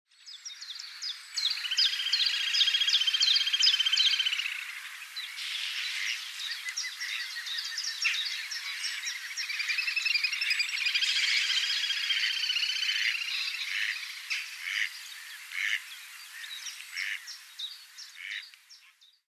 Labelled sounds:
Little Grebe (Tachybaptus ruficollis)
- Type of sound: call, song
- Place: Biervliet, Terneuzen, Zeeland, Netherlands
- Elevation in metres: 0
- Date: 2011-03-25 08:30